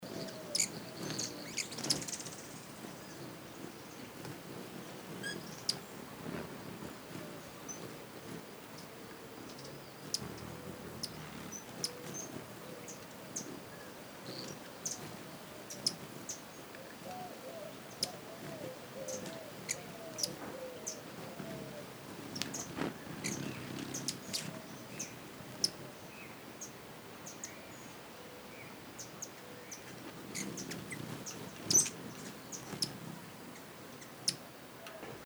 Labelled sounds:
Berylline Hummingbird (Saucerottia beryllina)
- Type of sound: call, flight call
- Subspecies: viola
- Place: Portal, Arizona, United States
- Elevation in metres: 1400
- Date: 2013-06-03 18:53
- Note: all recordings from 3-7 June 2013 from Portal are of the same bird, a male; a rarity at this location; 3rd recording of this individual on this date; five flight calls, one soft, high call at 0:05.2 with many other hummingbirds mixed in